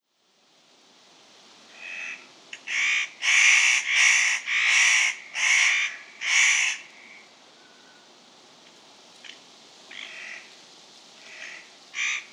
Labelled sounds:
Spotted Nutcracker (Nucifraga caryocatactes)
- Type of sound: call
- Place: Umeå stad, Västerbottens län, Sweden
- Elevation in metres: 10
- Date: 2022-07-09 12:30